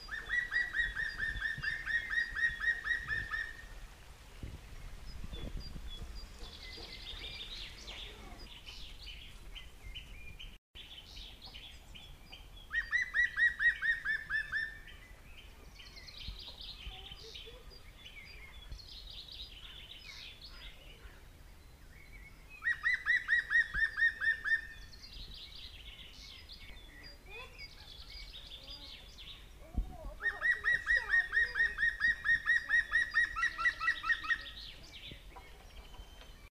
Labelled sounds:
European Green Woodpecker (Picus viridis)
- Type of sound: song